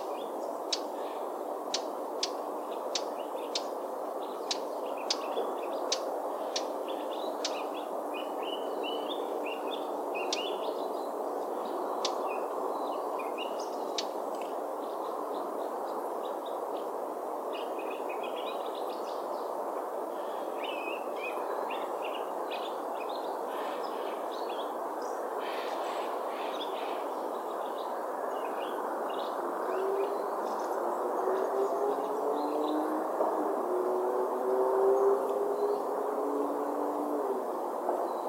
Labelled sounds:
Mistle Thrush (Turdus viscivorus)
- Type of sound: subsong
- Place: Bobingen / Schwettinger -in Bayern, Germany
- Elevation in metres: 516
- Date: 2018-09-18